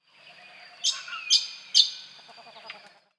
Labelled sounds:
Brown Honeyeater (Lichmera indistincta)
- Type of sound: call
- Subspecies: indistincta
- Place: Old Mill Dam, Dryandra Woodland, Western Australia, Australia
- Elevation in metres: 320
- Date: 2017-07-25 07:00
- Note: Loud 'plick' notes